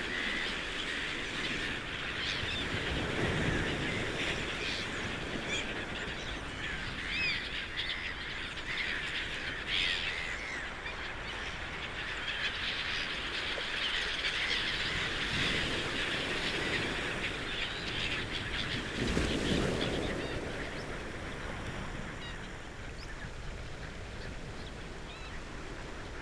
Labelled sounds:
Black-headed Gull (Chroicocephalus ridibundus)